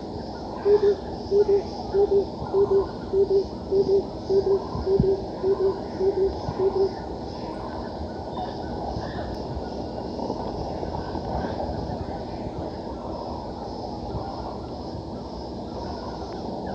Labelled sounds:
Gilded Barbet (Capito auratus)
- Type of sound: song